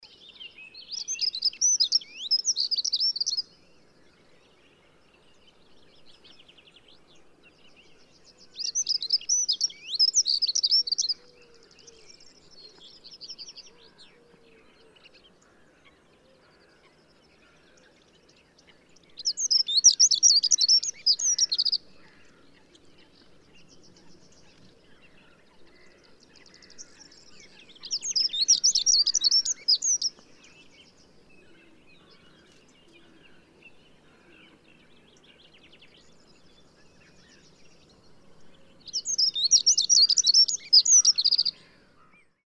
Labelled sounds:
Dunnock (Prunella modularis)
- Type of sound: song
- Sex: male
- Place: Petit-Noir, Jura, Bourgogne-Franche-Comté, France
- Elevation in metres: 190
- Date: 2007-04-01 08:00